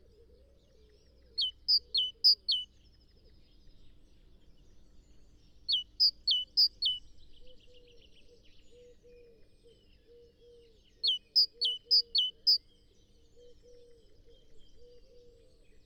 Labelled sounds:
Great Tit (Parus major)
- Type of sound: song